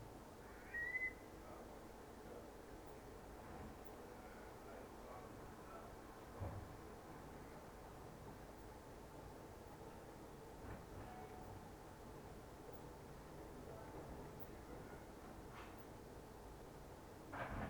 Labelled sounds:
Eurasian Curlew (Numenius arquata)
- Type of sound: nocturnal flight call
- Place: Minnertsga, Waadhoeke, Friesland, Netherlands
- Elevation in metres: 0
- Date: 2021-09-16 21:30